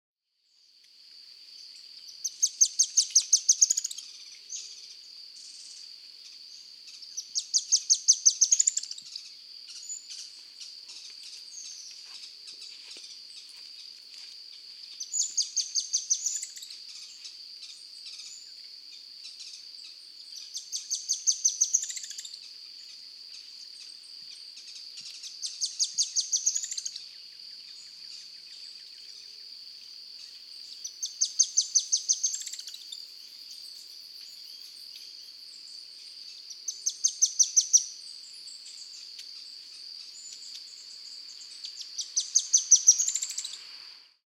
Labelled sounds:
Red-faced Spinetail (Cranioleuca erythrops)
- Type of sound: song
- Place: Volcán area, Panama
- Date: 2015-02-28 16:00